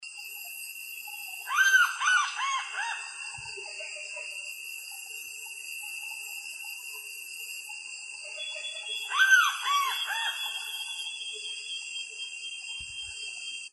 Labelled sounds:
Moluccan Owlet-nightjar (Aegotheles crinifrons)
- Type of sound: call
- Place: Indonesia Kali Batu Putih, Halmahera, Indonesia
- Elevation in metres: 100
- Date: 2007-08-25 19:15